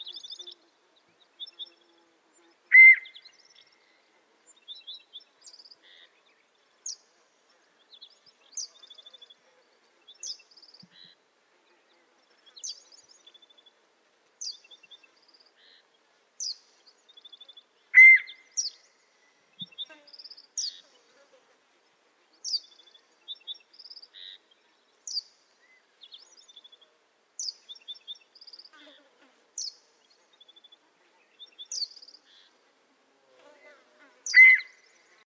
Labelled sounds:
Scaled Quail (Callipepla squamata)